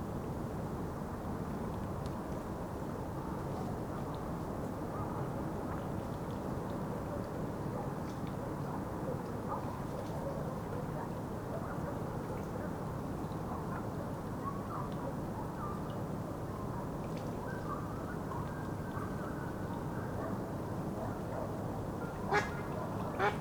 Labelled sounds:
Mallard (Anas platyrhynchos)
- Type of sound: call